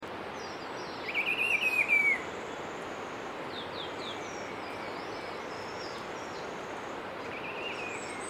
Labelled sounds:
Hoary-throated Barwing (Actinodura nipalensis)
- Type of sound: call, song
- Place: Pangolakha WLS, East Sikkim, Sikkim, India
- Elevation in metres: 2500
- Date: 2019-04-30 07:08